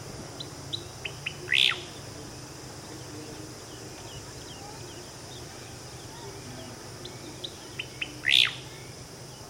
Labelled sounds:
Striated Grassbird (Megalurus palustris)
- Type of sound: song
- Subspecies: palustris
- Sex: male
- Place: Mt Merapi, Java, Indonesia
- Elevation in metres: 1900
- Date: 2015-04-04 12:00